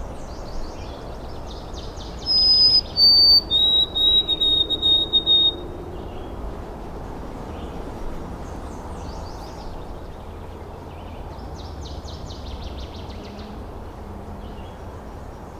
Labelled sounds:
White-throated Sparrow (Zonotrichia albicollis)
- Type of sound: song